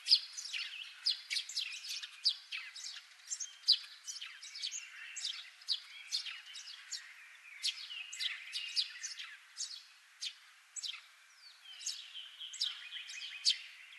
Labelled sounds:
Eurasian Tree Sparrow (Passer montanus)